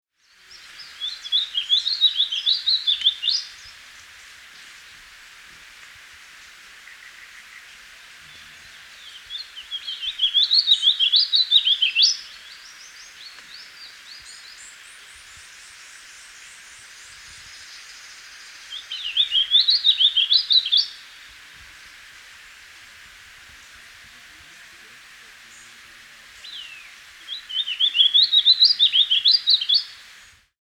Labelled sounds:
Brown-capped Vireo (Vireo leucophrys)
- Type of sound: song
- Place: Onzaga road near Soata, Boyaca, Colombia
- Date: 2010-01-07 07:45